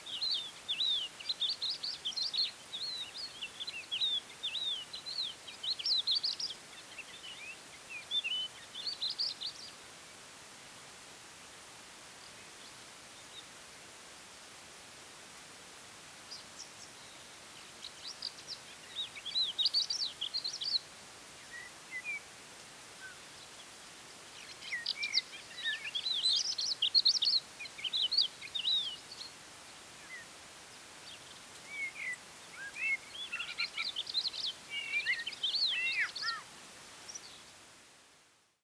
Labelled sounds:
Thekla's Lark (Galerida theklae)